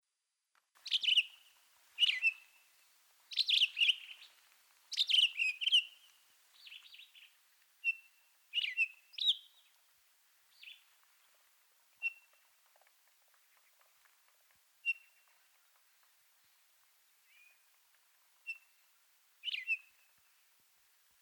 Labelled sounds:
Townsend's Solitaire (Myadestes townsendi)
- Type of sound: call, phrases
- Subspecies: townsendi
- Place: Middle Peak, San Diego, California, United States
- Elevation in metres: 1500
- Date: 1996-12-03
- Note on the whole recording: wintering birds, 2nd recording of multiple birds, winter song phrases and calls; interval shortened by 30 seconds at 0:30; 3rd recording on this date (1st and 2nd are XC351896 and XC351895)